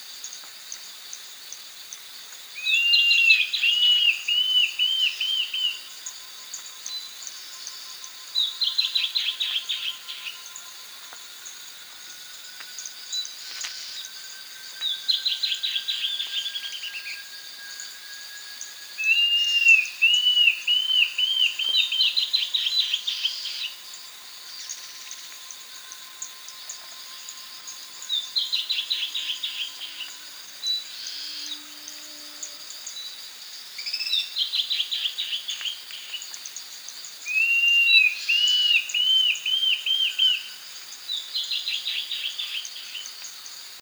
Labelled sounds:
Bertoni's Antbird (Drymophila rubricollis)